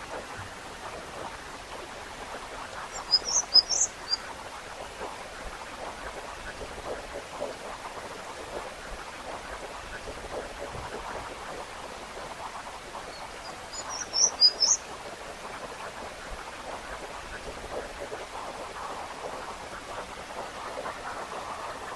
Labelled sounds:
Semicollared Flycatcher (Ficedula semitorquata)
- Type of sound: song